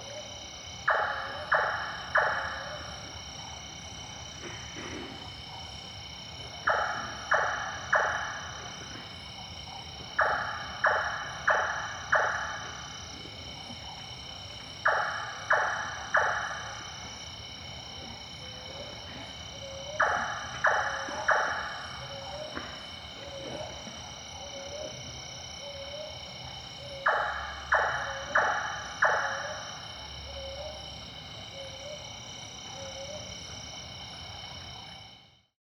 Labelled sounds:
Large-tailed Nightjar (Caprimulgus macrurus)
- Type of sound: song